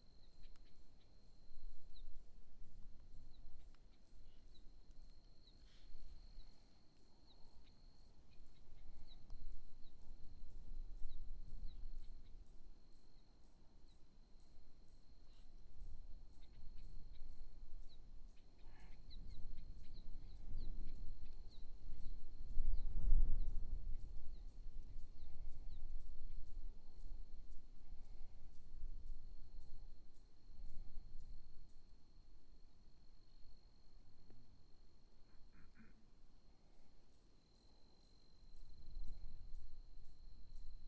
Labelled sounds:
Pharaoh Eagle-Owl (Bubo ascalaphus)